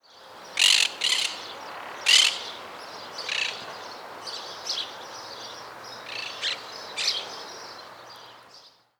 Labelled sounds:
Monk Parakeet (Myiopsitta monachus)
- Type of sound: flight call
- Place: L'Alt Empordà (near Castelló d'Empúries), Girona, Catalunya, Spain
- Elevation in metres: 0
- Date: 2017-06-17 08:30